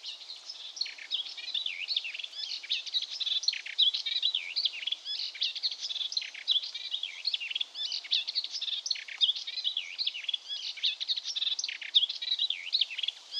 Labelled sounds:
Melodious Warbler (Hippolais polyglotta)
- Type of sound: song